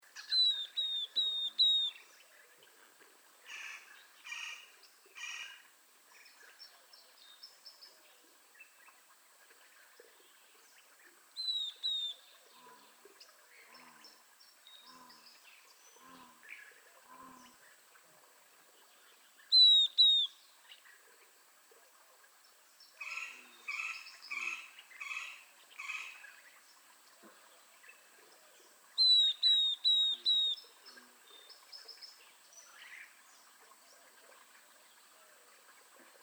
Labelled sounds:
Northern Beardless Tyrannulet (Camptostoma imberbe)
- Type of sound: call
- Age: adult
- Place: San Bernardino National Wildlife Refuge, Cochise County, Arizona, United States
- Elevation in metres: 1100
- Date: 2021-07-16 07:27
- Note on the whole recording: singing while preening, inside the top branch of a 10 m hackberry, taking off at the end; interval shortened at 2:29, two birds interacting; interval shortened at 3:13 for long recording of two adults with interaction calls, often very soft, often in different, adjacent trees at medium height, but also near each other at times; song was often given as before by a bird doing much preening in between songs; some close, loud parts, e.g., 6:20 to 8:15, then nothing for a minute, then more widely spaced (fairly easy to spot it all on the sonagram); grade A-C; another useful period 11:35 to 12:37